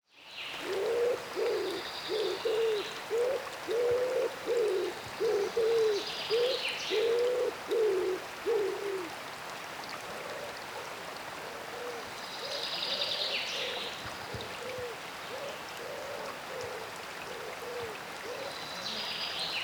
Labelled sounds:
Common Wood Pigeon (Columba palumbus)
- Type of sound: song
- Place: Khakestar, Razavi Khorasan Province, Iran
- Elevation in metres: 1400
- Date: 2022-05-02 06:30